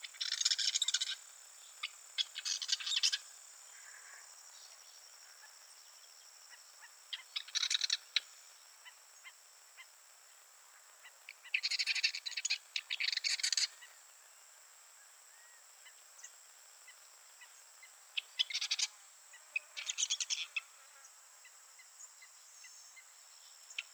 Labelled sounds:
Marsh Wren (Cistothorus palustris)
- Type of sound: subsong